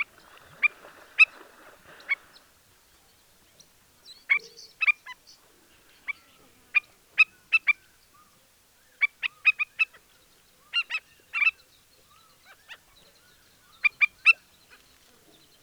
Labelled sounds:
African Skimmer (Rynchops flavirostris)
- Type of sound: call